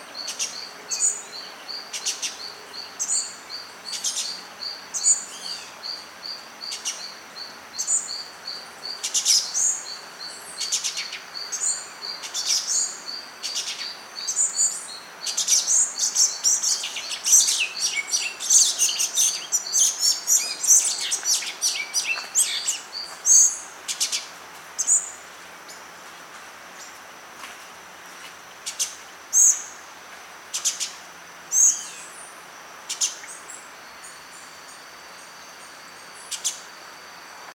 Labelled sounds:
Ochre-breasted Tanager (Chlorothraupis stolzmanni)
- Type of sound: call